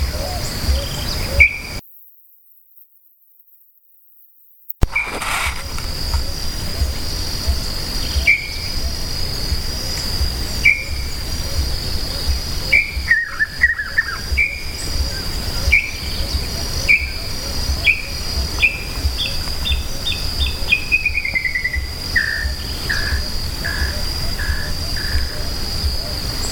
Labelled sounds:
Small-billed Tinamou (Crypturellus parvirostris)
- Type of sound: song
- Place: Piranhas, Alagoas, Brazil
- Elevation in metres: 90
- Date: 2014-06-26 07:19
- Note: First two notes missing